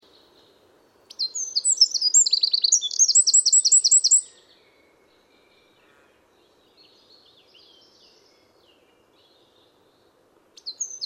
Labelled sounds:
Eurasian Wren (Troglodytes troglodytes)
- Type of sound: song
- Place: Font de ferro (near Piera), Barcelona, Catalonia, Spain
- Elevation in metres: 550
- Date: 2016-06-21 08:37